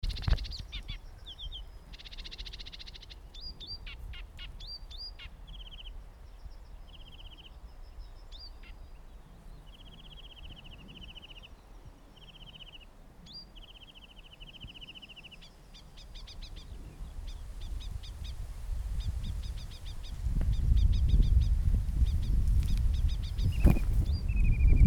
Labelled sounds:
Sedge Warbler (Acrocephalus schoenobaenus)
- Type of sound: song
- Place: Gmina Krzywiń (near Jurkowo), kościański, wielkopolskie, Poland
- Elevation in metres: 70
- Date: 2019-04-28 09:00